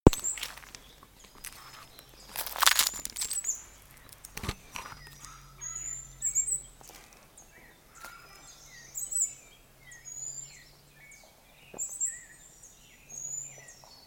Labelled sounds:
Wrenthrush (Zeledonia coronata)
- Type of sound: masl approx song
- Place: Cerro de la Muerte, c. km76, Costa Rica
- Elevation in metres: 2650
- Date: 2019-03-09 13:30